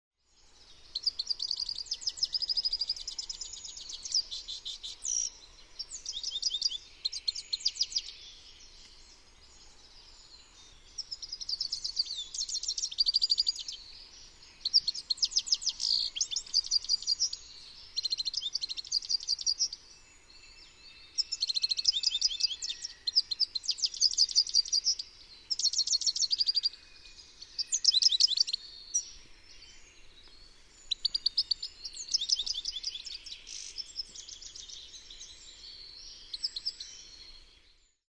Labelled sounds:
European Goldfinch (Carduelis carduelis)
- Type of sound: song
- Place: Sharyn river hunting cabins, Kazakhstan
- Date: 2023-05-19 05:15